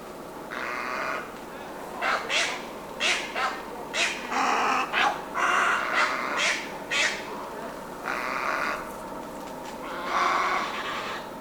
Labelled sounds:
Little Egret (Egretta garzetta)